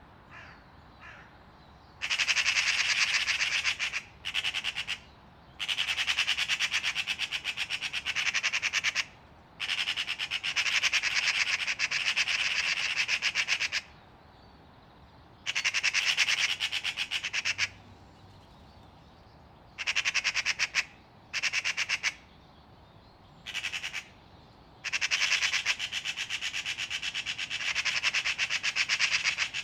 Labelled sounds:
Eurasian Magpie (Pica pica)